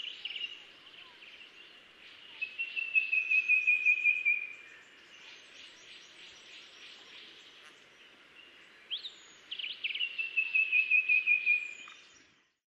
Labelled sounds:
Olive Bushshrike (Chlorophoneus olivaceus)
- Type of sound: song